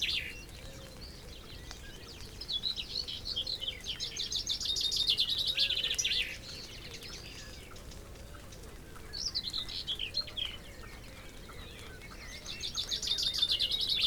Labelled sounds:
Common Chaffinch (Fringilla coelebs)
- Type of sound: song